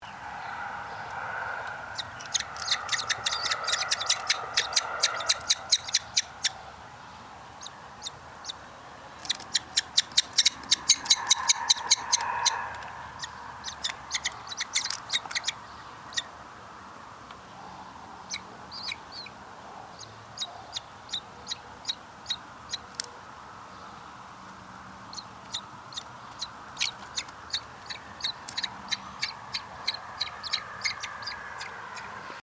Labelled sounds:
American Kestrel (Falco sparverius)
- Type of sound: begging call, call
- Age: juvenile
- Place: Nevada (near Sparks), Washoe County, Nevada, United States
- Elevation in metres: 1400
- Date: 2018-05-30 09:30
- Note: 5 ~2.5 week old juveniles in a nest about 5ft from me. Nest is in a hole in the eaves of our house. Same individuals as XC420472